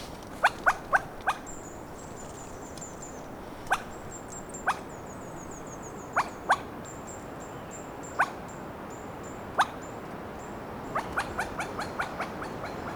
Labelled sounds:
Black-throated Huet-huet (Pteroptochos tarnii)
- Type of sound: alarm call
- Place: Curacautín, Malleco, Araucanía, Chile
- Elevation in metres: 1300
- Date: 2019-11-26 11:00